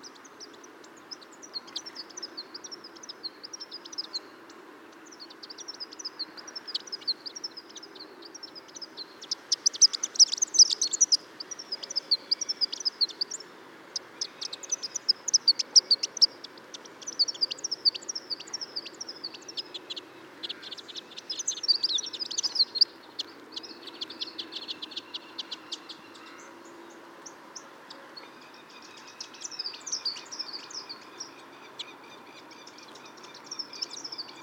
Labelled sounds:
Yellow-rumped Thornbill (Acanthiza chrysorrhoa)
- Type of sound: Call